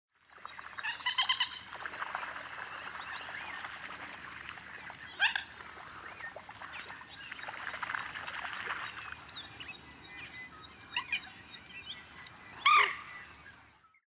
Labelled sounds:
Common Moorhen (Gallinula chloropus)
- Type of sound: call
- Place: Ladysmith area, Kwazulu-Natal, South Africa
- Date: 2014-10-27 10:00